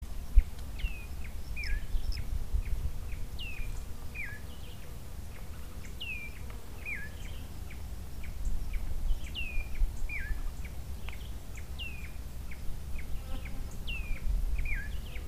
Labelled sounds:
Long-billed Wren (Cantorchilus longirostris)
- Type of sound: call
- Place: Aracati, Ceará, Brazil
- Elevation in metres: 60
- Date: 2018-04-26 07:44